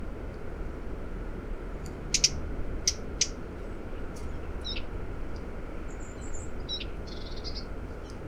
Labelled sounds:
Eurasian Blackcap (Sylvia atricapilla)
- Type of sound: call
- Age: adult
- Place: chemin pédestre de la levée (near Hyères), Var, Provence-Alpes-Côte d'Azur, France
- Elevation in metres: 10
- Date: 2019-02-23 13:54